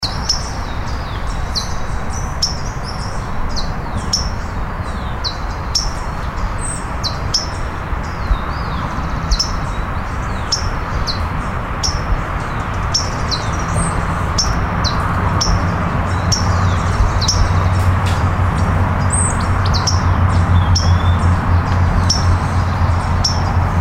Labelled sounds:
Northern Waterthrush (Parkesia noveboracensis)
- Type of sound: call
- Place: Humedal de Cordoba_Bogota, Colombia
- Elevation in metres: 2400
- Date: 2011-05-28 08:00